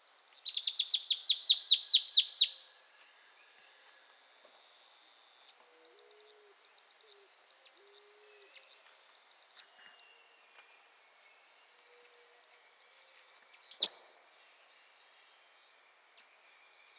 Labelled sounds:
Black-throated Antbird (Myrmophylax atrothorax)